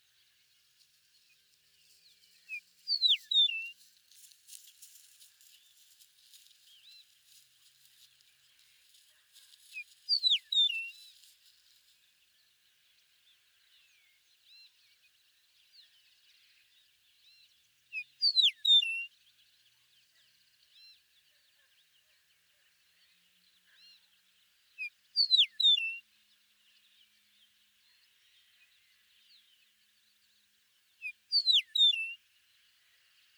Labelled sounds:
Eastern Meadowlark (Sturnella magna)